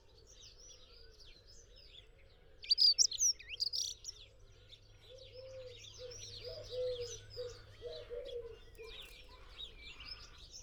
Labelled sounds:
Dunnock (Prunella modularis)
- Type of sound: song
- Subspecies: occidentalis
- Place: Ryedale District (near Helperthorpe), North Yorkshire, England, United Kingdom
- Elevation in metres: 80
- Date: 2019-02-21 07:01